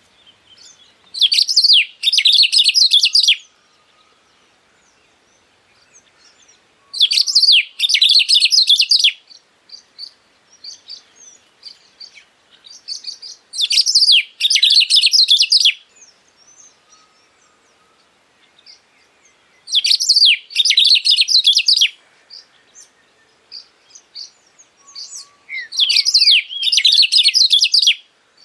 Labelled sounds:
Black-throated Saltator (Saltatricula atricollis)